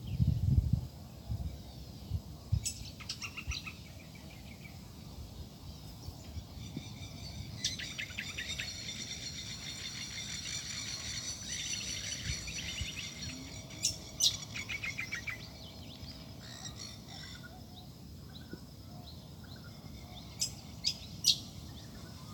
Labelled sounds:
Brown Honeyeater (Lichmera indistincta)
- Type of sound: song